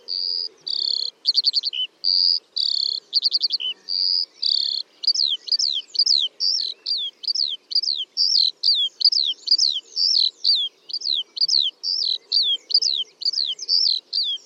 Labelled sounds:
Eurasian Skylark (Alauda arvensis)
- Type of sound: song